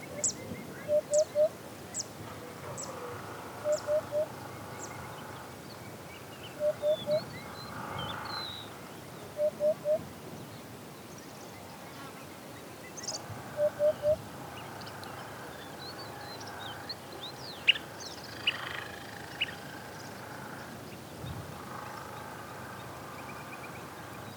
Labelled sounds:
Eurasian Hoopoe (Upupa epops)
- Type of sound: flight call